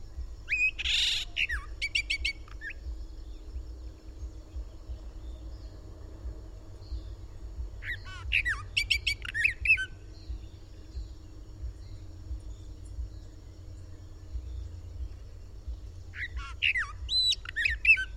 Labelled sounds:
Blue Mockingbird (Melanotis caerulescens)
- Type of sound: song
- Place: Campo de Golf - Malinalco - Estado de México - México, Mexico
- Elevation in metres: 2100
- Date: 2016-05-28 19:30